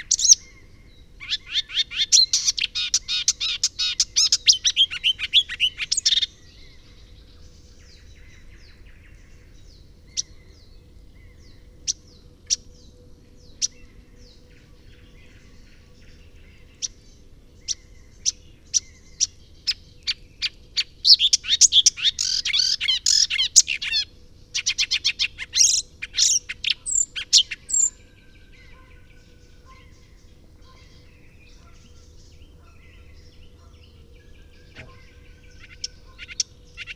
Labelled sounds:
Marsh Warbler (Acrocephalus palustris)
- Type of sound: song